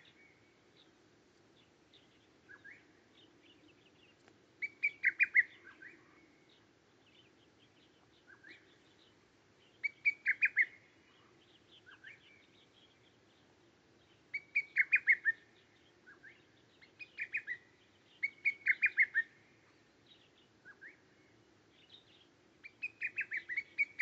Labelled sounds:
Lesser Cuckoo (Cuculus poliocephalus)